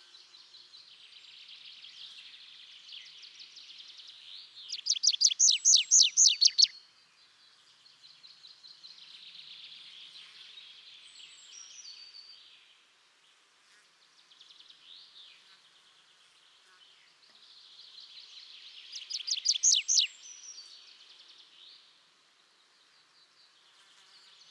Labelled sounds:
Tree Pipit (Anthus trivialis)
- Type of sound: song